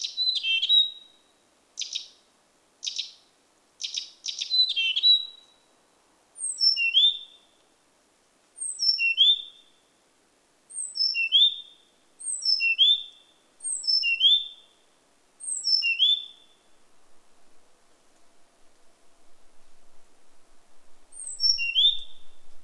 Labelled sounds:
Blyth's Reed Warbler (Acrocephalus dumetorum)